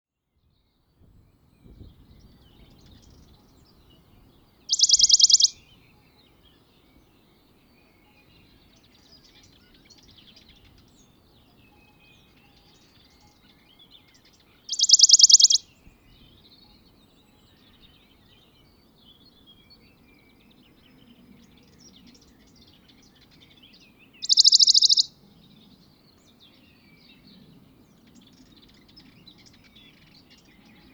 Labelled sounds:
Western Bonelli's Warbler (Phylloscopus bonelli)
- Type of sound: song
- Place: Lesches-en-Diois, Drome, Rhone-Alpes, France
- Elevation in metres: 950
- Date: 2013-05-02 07:00